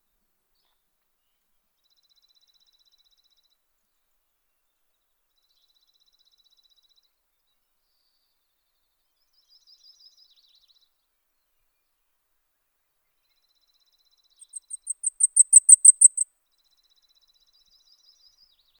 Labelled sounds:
Blackpoll Warbler (Setophaga striata)
- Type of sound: song